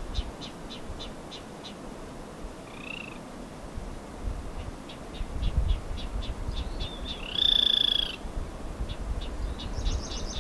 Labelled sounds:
Pale-bellied Tapaculo (Scytalopus griseicollis)
- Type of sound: call